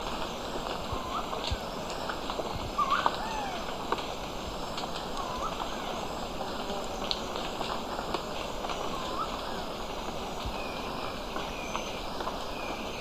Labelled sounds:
Scaly-breasted Woodpecker (Celeus grammicus)
- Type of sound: song
- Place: Tabajos tracks, Sao Gabriel da Cachoeira, Amazonas, Brazil
- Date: 2006-07-20 06:30
- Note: ID certainty 100%. (Archiv. tape 392 side A track 44 seq. A)